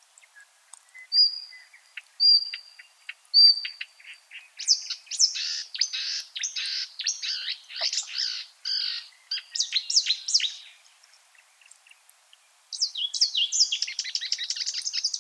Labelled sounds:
Marsh Warbler (Acrocephalus palustris)
- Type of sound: song